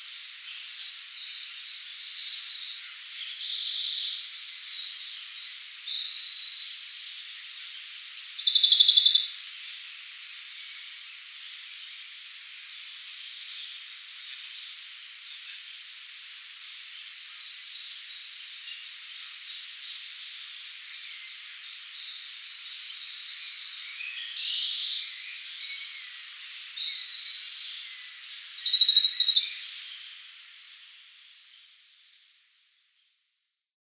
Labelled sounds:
Western Bonelli's Warbler (Phylloscopus bonelli)
- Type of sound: song